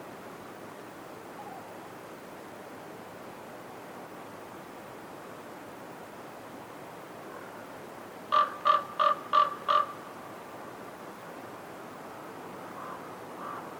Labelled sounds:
Northern Raven (Corvus corax)
- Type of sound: call